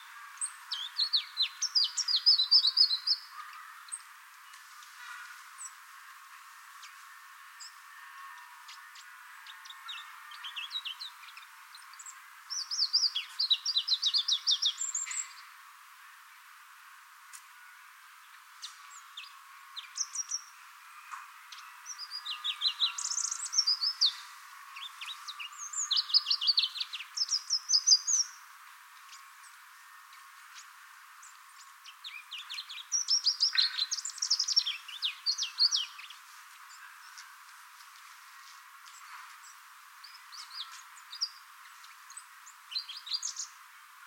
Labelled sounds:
Pallas's Leaf Warbler (Phylloscopus proregulus)
- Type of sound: song
- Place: Haarlem, Haarlem, Noord-Holland, Netherlands
- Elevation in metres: 10
- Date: 2019-04-05 11:59